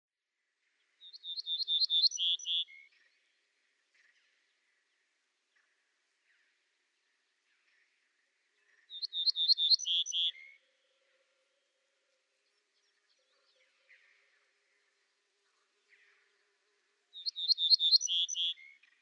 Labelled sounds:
Ortolan Bunting (Emberiza hortulana)
- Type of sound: song
- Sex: male
- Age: adult
- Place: Laguna Grande de Babia, León, Castilla y León, Spain
- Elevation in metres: 1400
- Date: 2021-06-29 10:30